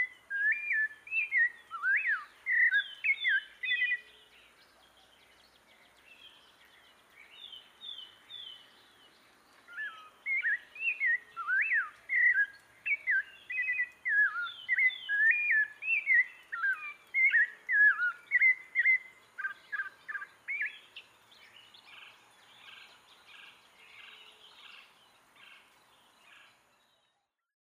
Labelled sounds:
Clay-colored Thrush (Turdus grayi)
- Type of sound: song